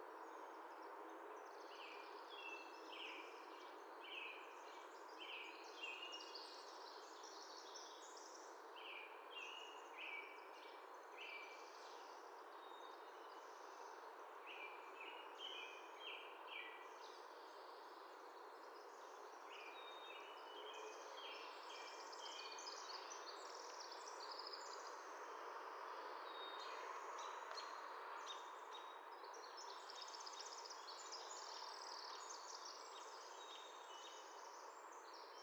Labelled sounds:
American Robin (Turdus migratorius)
- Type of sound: song